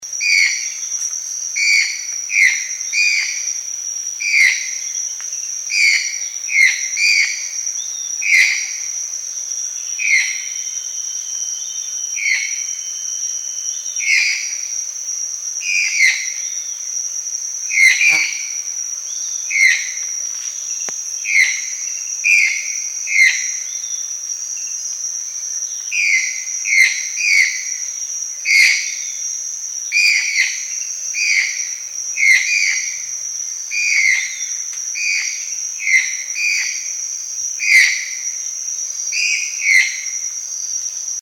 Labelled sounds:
Channel-billed Toucan (Ramphastos vitellinus)
- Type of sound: song
- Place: Estação Ecológica de Murici, Alagoas, Brazil
- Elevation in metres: 110
- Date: 1998-03-23 05:54